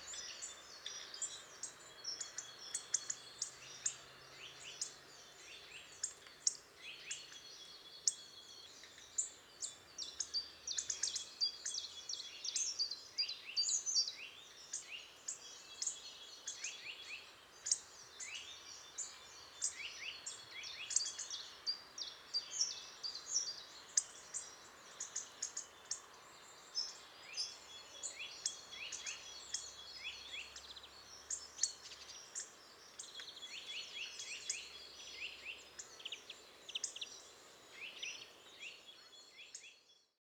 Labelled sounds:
Hawfinch (Coccothraustes coccothraustes)
- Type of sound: call